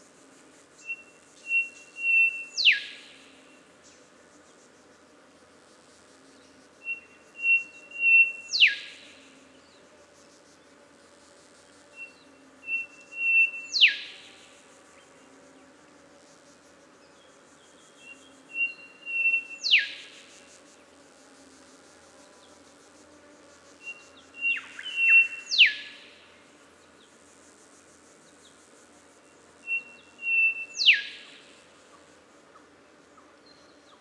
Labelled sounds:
Australian Golden Whistler (Pachycephala pectoralis)
- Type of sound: song